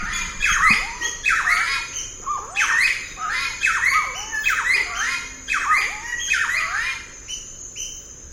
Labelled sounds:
Tanimbar Friarbird (Philemon plumigenis)
- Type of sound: song
- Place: Tanimbar, nr Kormomolin, Yamdena Island, Maluku, Indonesia
- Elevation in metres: 90
- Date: 2017-08-12 06:30